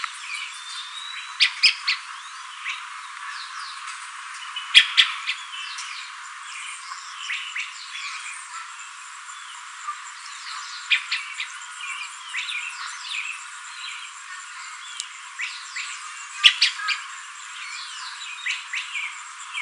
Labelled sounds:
Black-billed Thrush (Turdus ignobilis)
- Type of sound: call
- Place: Moyobamba, San Martín, Peru
- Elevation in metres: 850
- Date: 2018-09-07 18:00